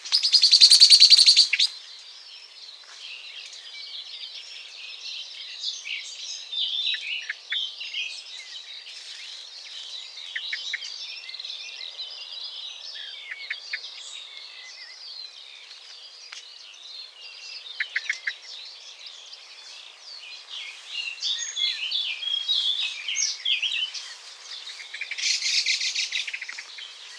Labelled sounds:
Common Blackbird (Turdus merula)
- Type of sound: alarm call, call
- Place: Davron, Yvelines, Île-de-France, France
- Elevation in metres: 110
- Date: 2020-05-04 07:00